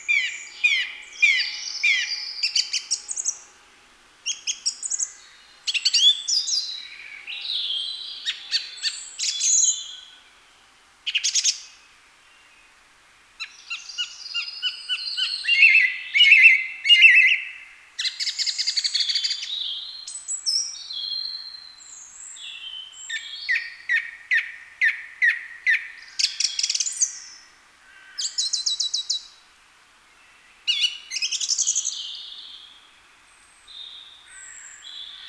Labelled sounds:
Song Thrush (Turdus philomelos)
- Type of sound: song